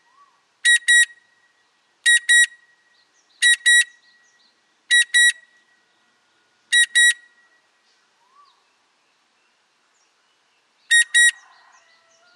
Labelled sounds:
Chestnut-winged Cuckoo (Clamator coromandus)